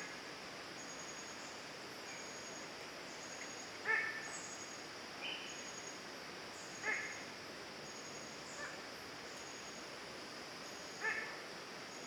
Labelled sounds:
Red Bird-of-paradise (Paradisaea rubra)